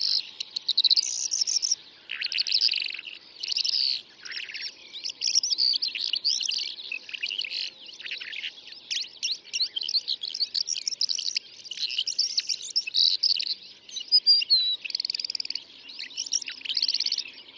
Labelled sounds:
Calandra Lark (Melanocorypha calandra)